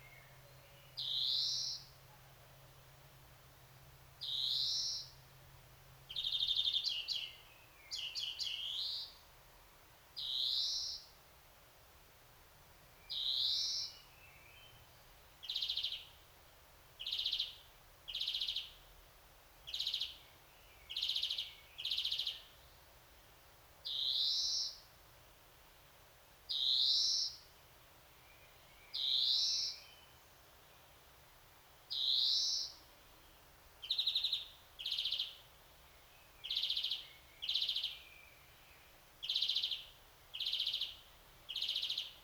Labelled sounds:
European Greenfinch (Chloris chloris)
- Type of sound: song